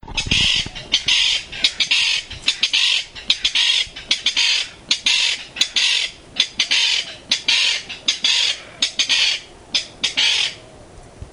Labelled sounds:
Mangrove Rail (Rallus longirostris)
- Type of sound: song
- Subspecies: berryorum
- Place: Leon, Nicaragua
- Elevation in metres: 2
- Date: 2014-01-25 07:30
- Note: 1 of 2 birds responded to XC165482 play back recorded from one of the birds just minutes before. seen in a mangrove at the edge of a salt work complex. Distance from recording to bird 3 m. Birds had red-orange legs and mandible. The birds responded alarmed, 0:03 seconds. Photos taken